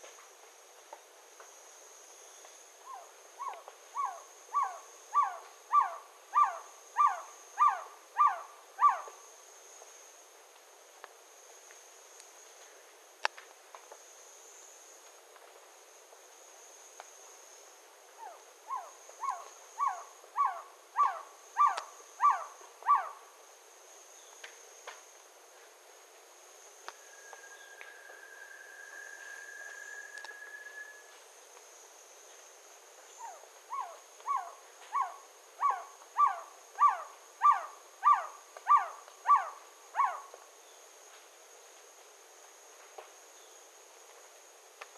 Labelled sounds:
Choco Trogon (Trogon comptus)